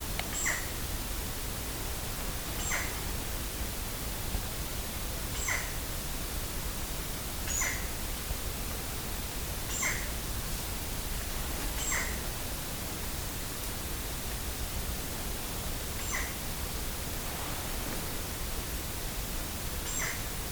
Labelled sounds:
Robust Woodpecker (Campephilus robustus)
- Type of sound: call, flight call
- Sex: male
- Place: Parque Estadual da Serra Furada, Orleans, Santa Catarina, Brazil
- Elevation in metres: 420
- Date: 2015-06-06 07:30